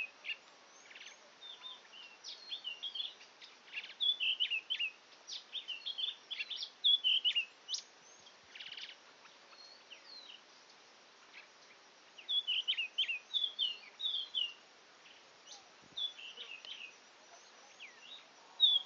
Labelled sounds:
White-browed Scrub Robin (Cercotrichas leucophrys)